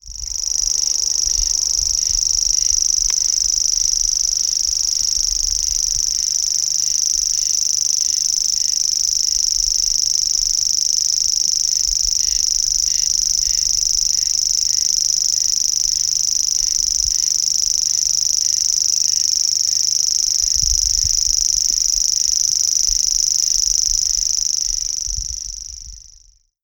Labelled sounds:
Common Grasshopper Warbler (Locustella naevia)
- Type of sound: song
- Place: Långsjön, Björklinge, Uppsala län, Sweden
- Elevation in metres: 30
- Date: 2018-05-25 00:40